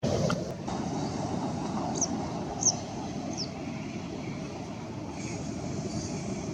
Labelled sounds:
Eastern Yellow Wagtail (Motacilla tschutschensis)
- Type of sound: flight call
- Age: juvenile
- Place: Aberdeenshire, Scotland, United Kingdom
- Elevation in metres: 10
- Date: 2023-11-06 15:00
- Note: Confirmed by DNA analysis as belonging to the northern tschutschensis/plexa clade